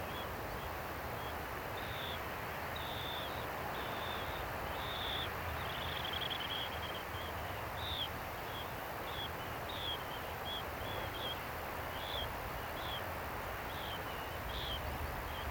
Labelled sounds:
Dunlin (Calidris alpina)
- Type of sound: flight call, nocturnal flight call, song
- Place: Ouessant, Finistère, Bretagne, France
- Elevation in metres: 30
- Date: 2020-08-16 01:00